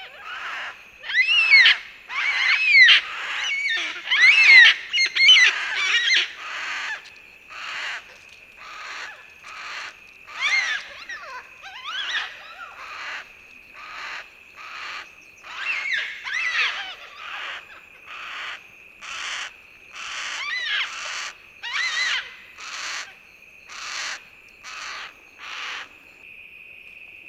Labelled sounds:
Yellow-tailed Black Cockatoo (Zanda funerea)
- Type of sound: call